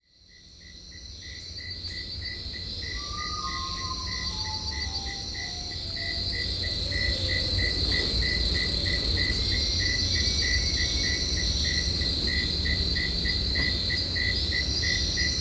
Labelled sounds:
Common Potoo (Nyctibius griseus)
- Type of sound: song
- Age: adult
- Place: Brasilia, Federal District, Brazil
- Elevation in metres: 950
- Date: 2023-10-21 03:41
- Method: in the hand